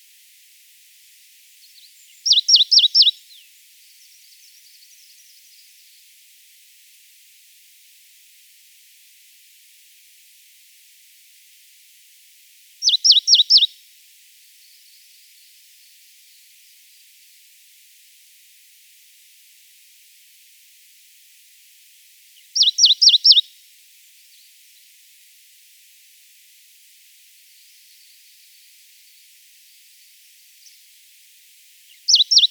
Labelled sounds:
Dusky Warbler (Phylloscopus fuscatus)
- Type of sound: song